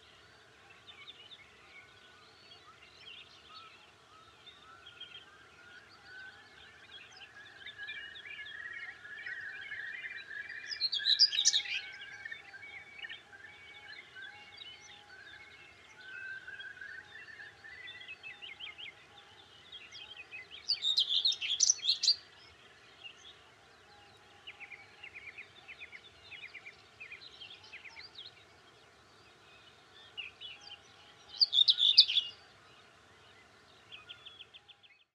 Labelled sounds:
Common Whitethroat (Curruca communis)
- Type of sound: song